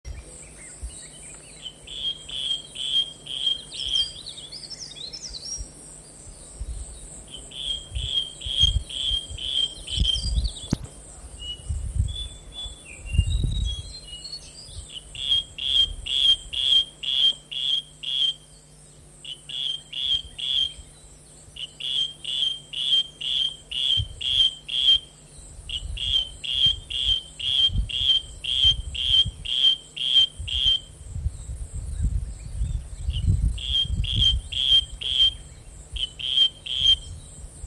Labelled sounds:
Javan Bush Warbler (Locustella montis)
- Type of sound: song
- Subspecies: montis
- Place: Mount Bromo, East Java, Indonesia
- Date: 2002-05-05 08:00